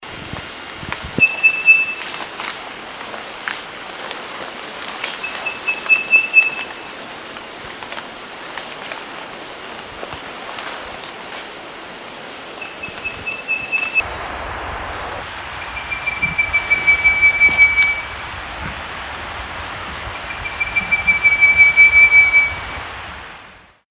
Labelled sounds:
Papuan Treecreeper (Cormobates placens)
- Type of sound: call
- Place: Madang Province, Papua New Guinea
- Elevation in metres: 2630
- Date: 2010-04-25 10:00
- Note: We observed three individuals (group of two on 25th of April and one on 27th of April 2010) creeping and searching for food on dry branches and trunk of one high tree (about 10 – 15 m above ground) close to camp at 2700 m of altitudinal gradient of Mt.Wilhelm